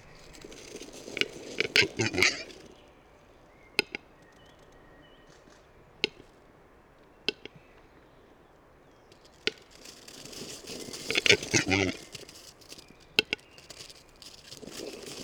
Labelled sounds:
Western Capercaillie (Tetrao urogallus)
- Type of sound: song